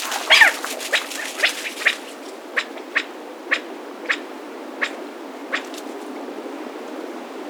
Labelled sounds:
California Quail (Callipepla californica)
- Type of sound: aberrant, alarm call
- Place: Caribou Road, Kittitas County, Washington, United States
- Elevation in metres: 550
- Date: 2021-03-26 11:26
- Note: Bird called unseen in dense grass/brush near small copse of trees